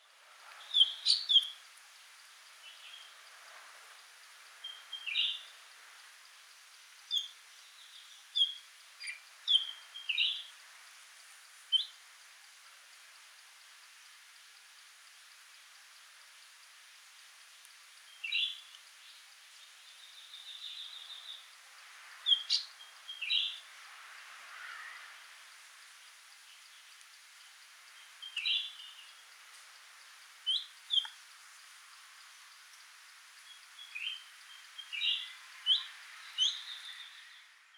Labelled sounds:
Blue-winged Leafbird (Chloropsis moluccensis)
- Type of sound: call, song
- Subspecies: kinneari
- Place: Phou Phamarn Rock View Point, Phou Hin Poun NPA, Khammouane, Laos
- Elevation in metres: 480
- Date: 2022-02-28 13:00